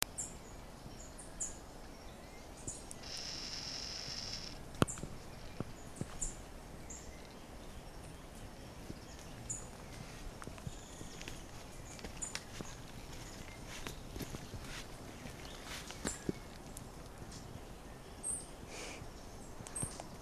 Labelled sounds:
Buff-thighed Puffleg (Haplophaedia assimilis)
- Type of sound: call
- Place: Urpuma, Sandillani, PNN Cotapata, La Paz, Bolivia
- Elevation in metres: 1950